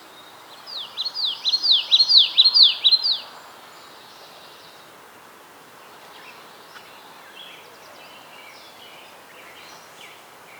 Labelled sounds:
Common Yellowthroat (Geothlypis trichas)
- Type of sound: song